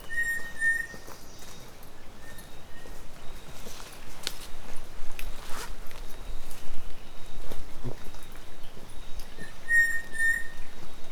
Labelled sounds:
Yellow-breasted Antpitta (Grallaria flavotincta)
- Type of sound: song